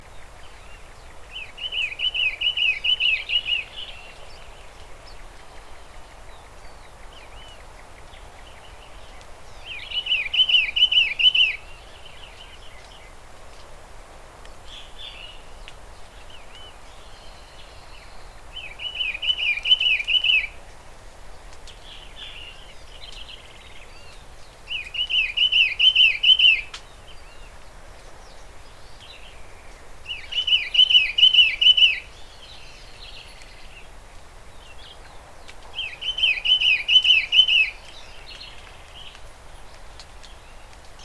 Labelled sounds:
Lemon-chested Greenlet (Hylophilus thoracicus)
- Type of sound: song
- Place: Arraial do Cabo, Rio de Janeiro, Brazil
- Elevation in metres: 0
- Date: 2004-07-27 06:30
- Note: ID certainty 100%. (Archiv. tape 324 side B track 18 seq. A)